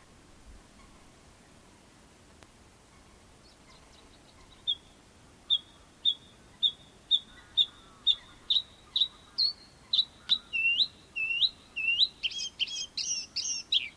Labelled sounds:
Bluethroat (Luscinia svecica)
- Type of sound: song